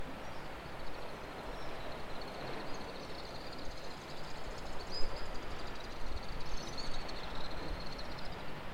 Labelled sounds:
Alpine Swift (Tachymarptis melba)
- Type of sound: call
- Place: Baix Empordà (near Begur), Girona, Catalunya, Spain
- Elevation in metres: 90
- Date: 2020-07-05 11:30